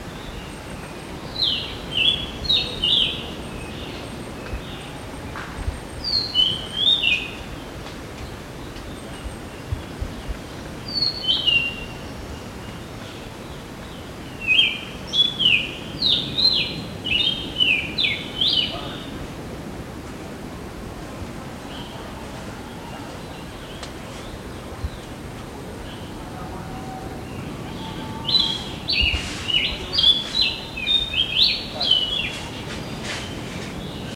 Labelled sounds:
Ranongga White-eye (Zosterops splendidus)
- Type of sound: song